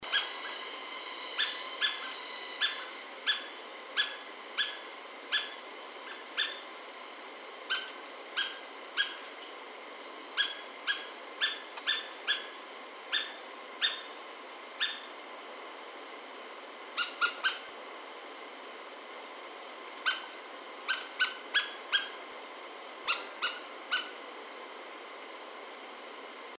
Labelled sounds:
White-eared Myza (Myza sarasinorum)
- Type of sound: call
- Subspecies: chionogenys
- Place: Sulawesi, Lore Lindu, mid levels, Anaso Trail, North Lore, Poso, Indonesia
- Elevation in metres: 2200
- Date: 2014-10-01 11:29